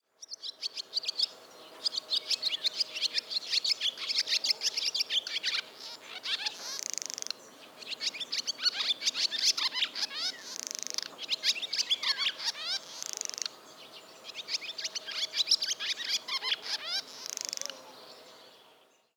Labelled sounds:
Barn Swallow (Hirundo rustica)
- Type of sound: song
- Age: adult
- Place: Gmina Narewka (near Siemianówka), Powiat hajnowski, Podlaskie, Poland
- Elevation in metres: 150
- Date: 2021-07-22 05:25